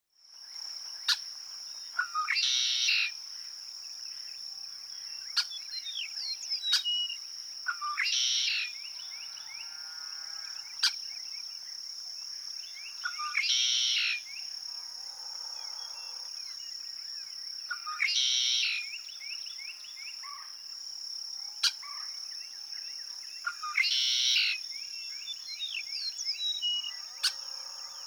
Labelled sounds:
Red-winged Blackbird (Agelaius phoeniceus)
- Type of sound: call, song
- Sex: male
- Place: River Lakes Conservation Area near Viera, Brevard Co, Florida, United States
- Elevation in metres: 0
- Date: 2014-04-26 08:23
- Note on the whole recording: on fence by small canal through ranch grassland